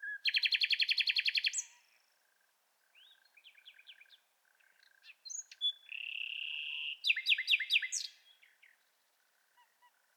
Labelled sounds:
Common Nightingale (Luscinia megarhynchos)
- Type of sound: song